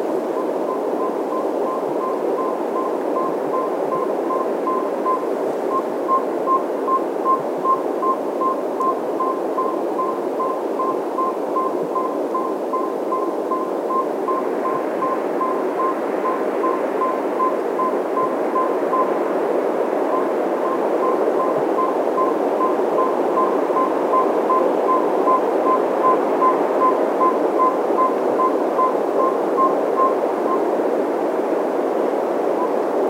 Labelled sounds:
Northern Saw-whet Owl (Aegolius acadicus)